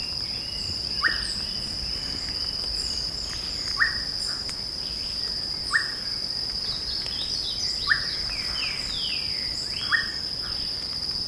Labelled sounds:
Short-tailed Antthrush (Chamaeza campanisona)
- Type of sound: call